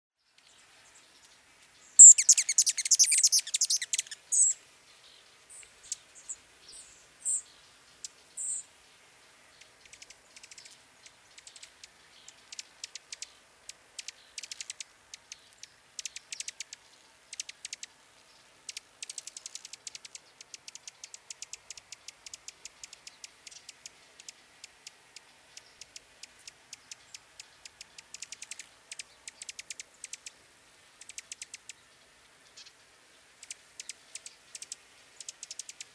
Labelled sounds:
Allen's Hummingbird (Selasphorus sasin)
- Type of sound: flight call
- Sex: male
- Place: Bird and Butterfly Garden, Tijuana River Valley Regional Park, San Diego Co, California, United States
- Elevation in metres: 10
- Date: 2018-11-11 08:57
- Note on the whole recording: male feeding and interacting